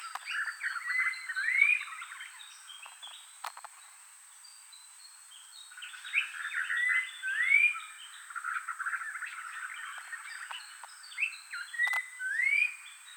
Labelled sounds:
Tanzanian Illadopsis (Illadopsis distans)
- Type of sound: song
- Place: Jozani Forest NP, Kusini, Unguja South Region, Tanzania
- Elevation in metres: 20
- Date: 2021-01-08 06:34